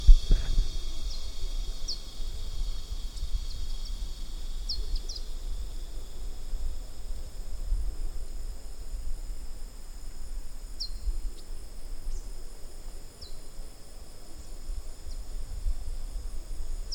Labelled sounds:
Olive-backed Sunbird (Cinnyris jugularis)
- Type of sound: call
- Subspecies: clementiae
- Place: Huaulu, Seram, Maluku, Indonesia
- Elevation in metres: 120
- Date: 2013-02-12 14:30
- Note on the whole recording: Perched in defoliated tree at 3 m in open landscape